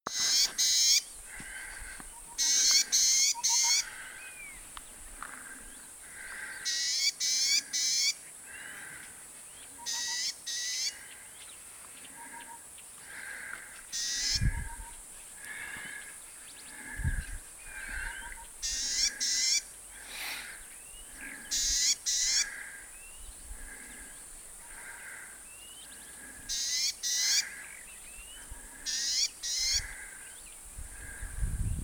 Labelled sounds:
Lazy Cisticola (Cisticola aberrans)
- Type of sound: call
- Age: adult
- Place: Bo-Rhebokvlei, Haernersburg, Limpopo, South Africa
- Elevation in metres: 1600
- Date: 2021-11-30 11:00